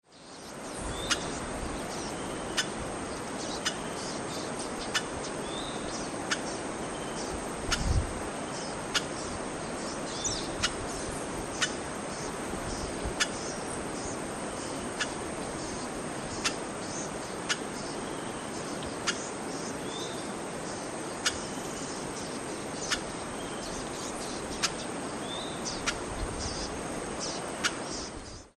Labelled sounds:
Crested Oropendola (Psarocolius decumanus)
- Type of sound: call
- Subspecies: decumanus
- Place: ACM Riberas del Zamora, Limón Indanza, Morona Santiago, Ecuador
- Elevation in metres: 800
- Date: 2014-03-21 15:30
- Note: El individuo grabado permaneció por un largo tiempo junto a un grupo de nidos ubicados en una palmera, parecía cuidar los mismos, ya que al momento de acercarme producía este llamado y otras vocalizaciones de alarma